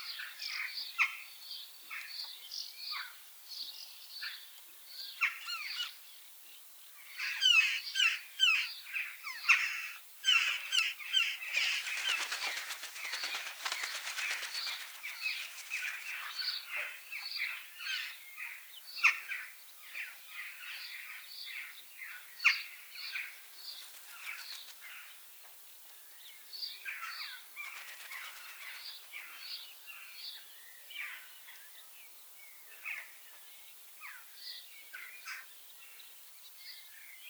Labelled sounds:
Western Jackdaw (Coloeus monedula)